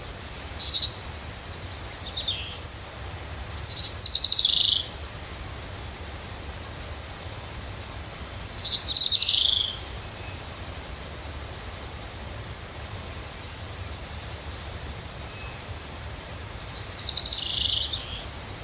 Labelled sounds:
Chattering Cisticola (Cisticola anonymus)
- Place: Bakoumba, Lekoko, Haut-Ogooue, Gabon
- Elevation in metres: 600
- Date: 2021-07-16 07:36